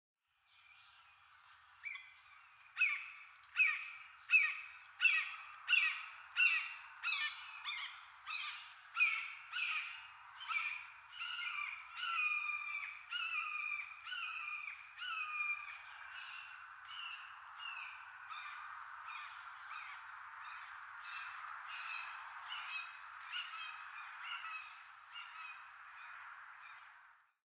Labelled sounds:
Red-shouldered Hawk (Buteo lineatus)
- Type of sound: flight call
- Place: Oak Hammock Trail, Merritt Island NWR, Brevard County, Florida, United States
- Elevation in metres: 0
- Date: 2013-09-25 07:47